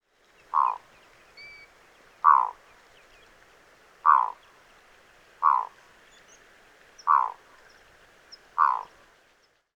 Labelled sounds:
Black-throated Loon (Gavia arctica)
- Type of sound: alarm call, call
- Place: Falkvåltjänarna, Storsjö, Härjedalen, Sweden
- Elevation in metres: 900
- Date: 2021-07-17 12:22
- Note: Recorded: General observations: Mountain lake sorrounded by alpine moor with minor bogs. One Black-throated loon calls while swimming. A small stream murmurs in the background. Temperature: 18°C/64.4 °F. Southerly wind, light breeze. Recording remarks: According to NatureGuides (2020) the croaking-call is given as a warning (e.g. when disturbed). Other distinguishable species: Classification and rendering: NatureGuides, 2020, Birds of Western Palearctic, AppStore (classification); Svensson, Mullarney and Zetterström, 2009, Collins Bird Guide, Second Edition, HarperCollinsPublishers (rendering). Recording equipment: Dodotronic Hi-sound Stereo AOL Parabolic Microphone, Sony PCM-A10 Recorder